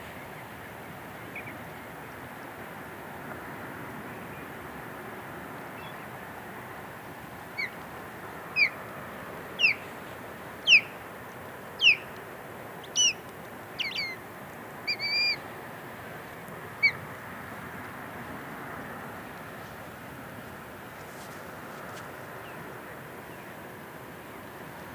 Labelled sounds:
Western Osprey (Pandion haliaetus)
- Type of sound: call